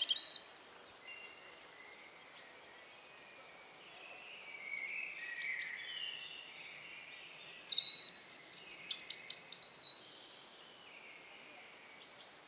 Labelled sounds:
European Robin (Erithacus rubecula)
- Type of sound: song